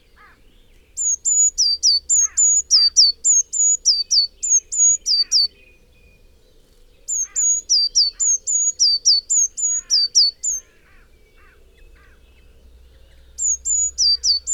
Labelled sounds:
Eurasian Blue Tit (Cyanistes caeruleus)